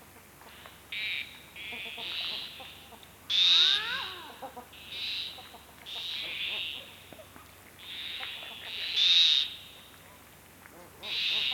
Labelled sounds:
Maned Duck (Chenonetta jubata)